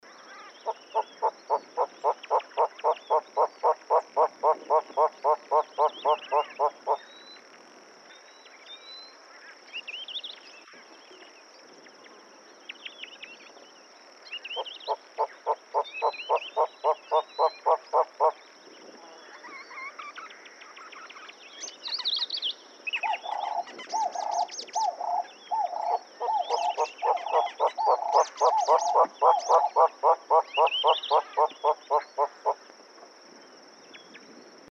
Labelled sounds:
Von der Decken's Hornbill (Tockus deckeni)
- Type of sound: song
- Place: Tsavo West National Park, Taita-Taveta County, Kenya
- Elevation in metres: 900
- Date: 2018-12-09 10:19